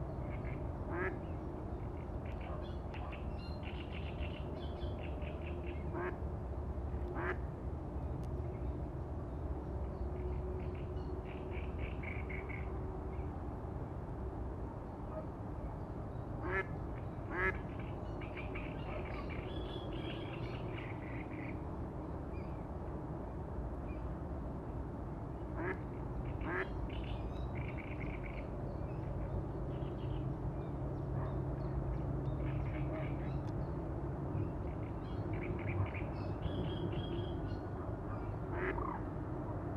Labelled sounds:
Mallard (Anas platyrhynchos)
- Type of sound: call
- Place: Mykolaiv, Mykolaivs'kyi district, Lviv Oblast, Ukraine
- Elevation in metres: 280
- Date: 2023-06-13 16:30